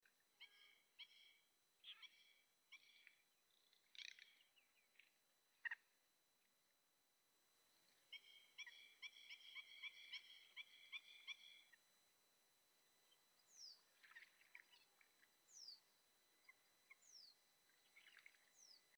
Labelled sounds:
Garganey (Spatula querquedula)
- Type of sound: call
- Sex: male
- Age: adult
- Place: Farm, Fengxian, Shang Hai Shi, China
- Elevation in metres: 0
- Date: 2023-04-08 10:14